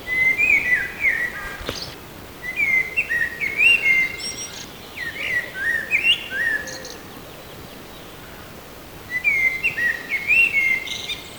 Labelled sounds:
Common Blackbird (Turdus merula)
- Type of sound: song